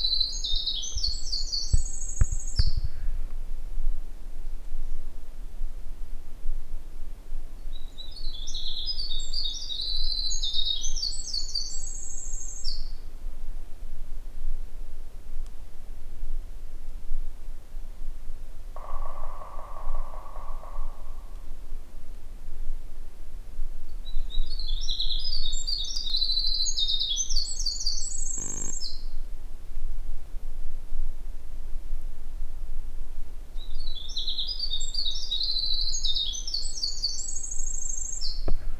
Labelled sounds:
Winter Wren (Troglodytes hiemalis)
- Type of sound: song